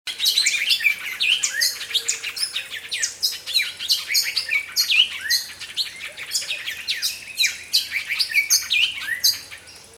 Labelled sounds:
Olivaceous Saltator (Saltator olivascens)
- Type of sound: song
- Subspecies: plumbeus
- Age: adult
- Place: Anapoima, Cundinamarca, Colombia
- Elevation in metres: 800
- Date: 2019-11-24 09:00